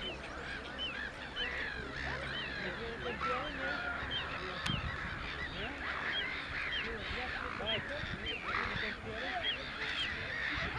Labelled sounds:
Mute Swan (Cygnus olor)
- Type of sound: call